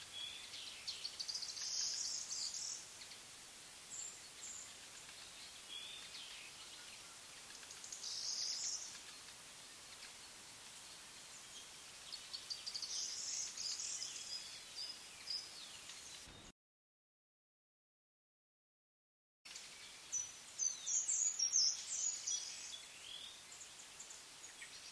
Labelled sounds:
Short-toed Treecreeper (Certhia brachydactyla)